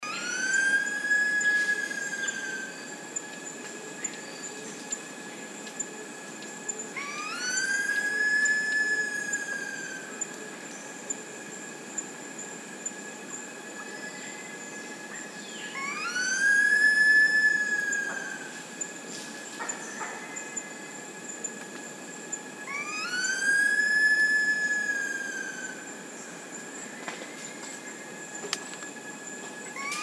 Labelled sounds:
Philippine Megapode (Megapodius cumingii)
- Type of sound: song
- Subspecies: gilbertii
- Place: Sulawesi: Tangkoko lowlands, Indonesia
- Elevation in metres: 30
- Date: 2014-08-29 18:55
- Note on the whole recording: Calling after dark - seemed to still be on or near the forest floor